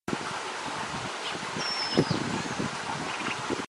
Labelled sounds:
Greenish Elaenia (Myiopagis viridicata)
- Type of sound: call
- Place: Michoacán, Mexico
- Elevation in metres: 2000
- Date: 2013-04-20 12:13